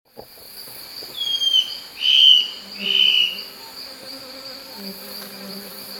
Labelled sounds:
Black-spotted Bare-eye (Phlegopsis nigromaculata)
- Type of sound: song
- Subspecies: bowmani
- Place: Dekma, Santa Cruz, Bolivia
- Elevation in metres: 220
- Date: 2017-11-23 16:00
- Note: just one nice song